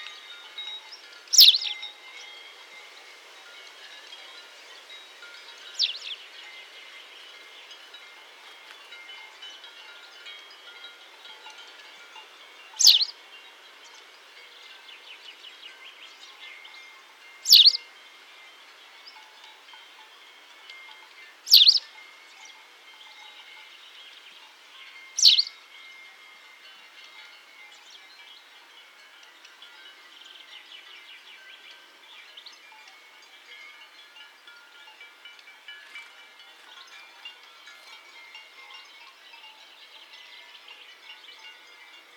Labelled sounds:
White Wagtail (Motacilla alba)
- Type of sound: call